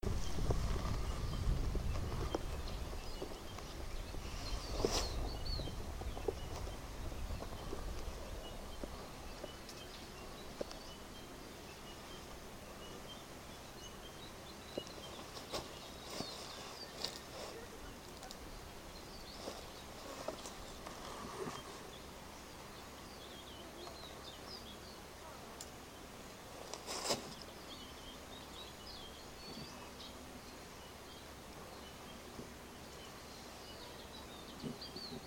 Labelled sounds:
Fan-tailed Gerygone (Gerygone flavolateralis)
- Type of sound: flight call, song
- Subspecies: flavolateralis
- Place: Parc de les Les Grandes Fougeres, Farino, New Caledonia, France
- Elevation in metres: 460
- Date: 2016-10-24 14:30
- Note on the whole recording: Singing by the car park at the visitor centre, quite different to the Rennell birds